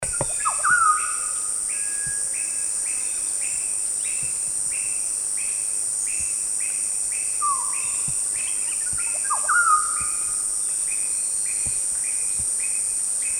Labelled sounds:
Brown Oriole (Oriolus szalayi)
- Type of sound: song
- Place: Waigeo, Raja Ampat Islands, West Papua, Indonesia
- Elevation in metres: 750
- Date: 2017-10-29